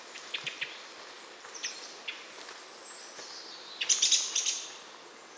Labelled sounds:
Song Thrush (Turdus philomelos)
- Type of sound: alarm call, chatter, low tchiouk
- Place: Gambaiseuil, Yvelines, Île-de-France, France
- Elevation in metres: 150
- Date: 2020-07-19 07:00